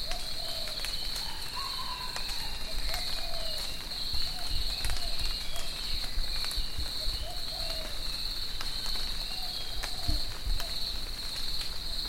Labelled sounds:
Puff-throated Babbler (Pellorneum ruficeps)
- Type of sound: song